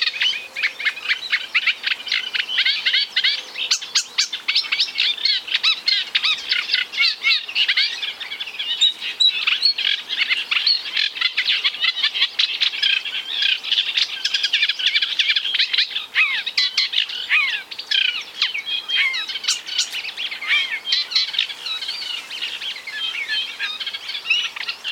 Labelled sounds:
Eurasian Reed Warbler (Acrocephalus scirpaceus)
- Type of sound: song